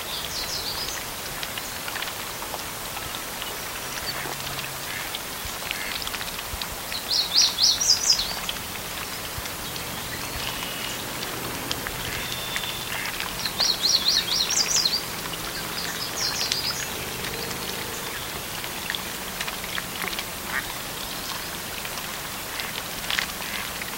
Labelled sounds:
American Black Duck (Anas rubripes)
- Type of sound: call
- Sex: female, male
- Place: Miner's Marsh, Kentville, Nova Scotia, Canada
- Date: 2015-07-04 12:15
- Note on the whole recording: Sounds of several Black Ducks feeding and a few calls from males and one female quack